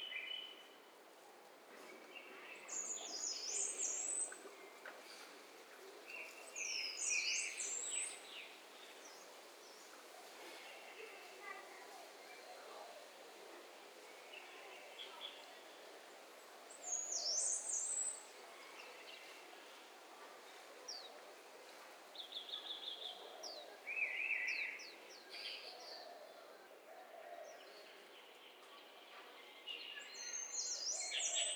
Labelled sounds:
Yellow-browed Warbler (Phylloscopus inornatus)